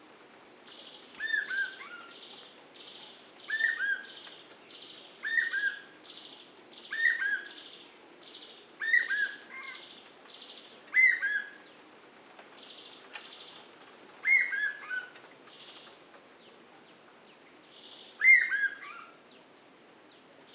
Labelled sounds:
Stork-billed Kingfisher (Pelargopsis capensis)
- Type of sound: song
- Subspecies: burmanica
- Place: Bang Kachao, Samut Prakan, Thailand
- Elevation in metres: 0
- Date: 2019-05-16 15:38